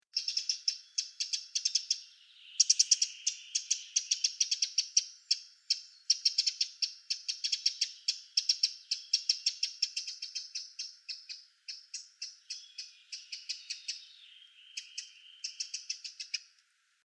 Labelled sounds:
Eurasian Wren (Troglodytes troglodytes)
- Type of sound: call
- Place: Hoge Venen, Liége, Belgium
- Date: 2008-04-12 18:30